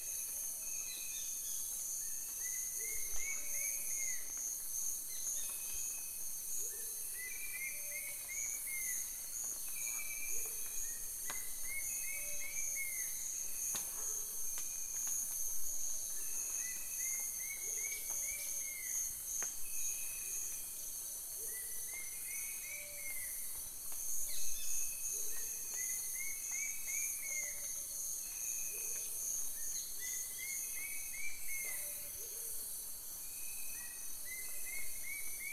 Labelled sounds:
Citron-bellied Attila (Attila citriniventris)
- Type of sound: song